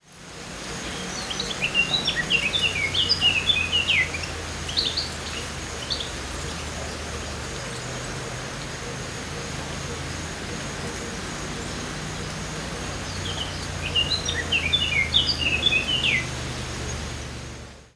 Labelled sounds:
Eurasian Blackcap (Sylvia atricapilla)
- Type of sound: song
- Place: Ribeira da Assêca - Ponte São Domingos, Tavira, Faro, Portugal
- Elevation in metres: 10
- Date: 2020-07-21 09:17